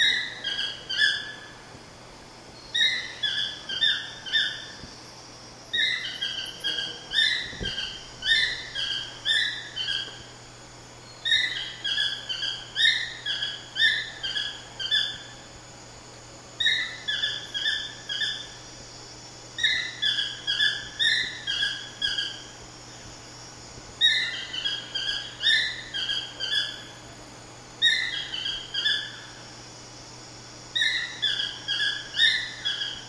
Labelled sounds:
Yellow-throated Toucan (Ramphastos ambiguus)
- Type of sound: call